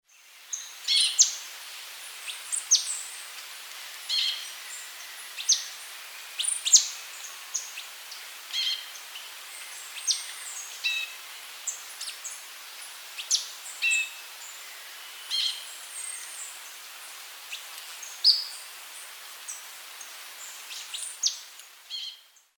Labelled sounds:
Orange-bellied Euphonia (Euphonia xanthogaster)
- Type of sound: song
- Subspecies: brevirostris
- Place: Napo: 'Cabañas San Isidro', 1-2 km SW Cosanga, Ecuador
- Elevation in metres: 2050